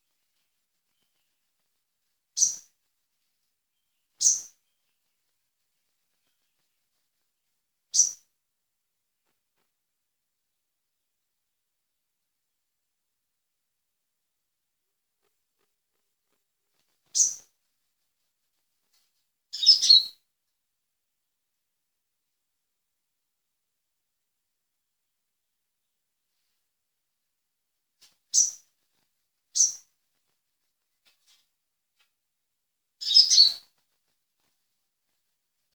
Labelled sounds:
Purple-rumped Sunbird (Leptocoma zeylonica)
- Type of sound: call